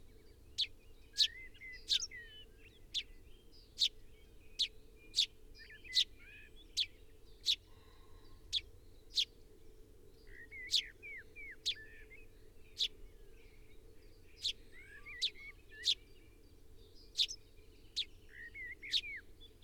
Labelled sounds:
Eurasian Tree Sparrow (Passer montanus)
- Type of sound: call